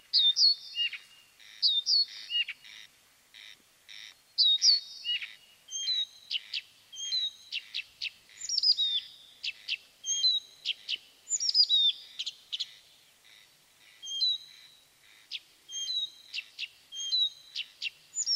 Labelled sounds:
Blyth's Reed Warbler (Acrocephalus dumetorum)
- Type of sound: song
- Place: Fysingen, Uppland, Sweden
- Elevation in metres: 0
- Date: 2020-06-02 00:46
- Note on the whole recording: Ute i den blommande rapsen!